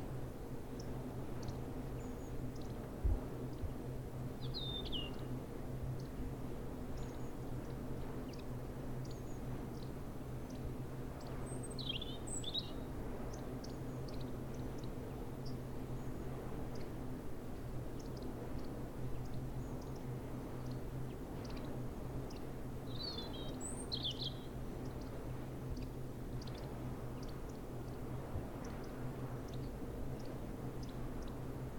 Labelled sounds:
Yellowhammer (Emberiza citrinella)
- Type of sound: call